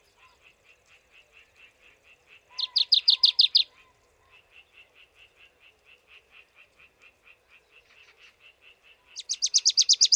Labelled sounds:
Dusky Warbler (Phylloscopus fuscatus)
- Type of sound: song